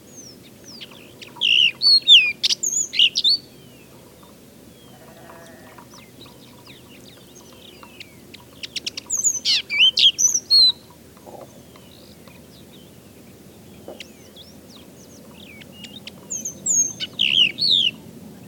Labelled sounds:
Sabota Lark (Calendulauda sabota)
- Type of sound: song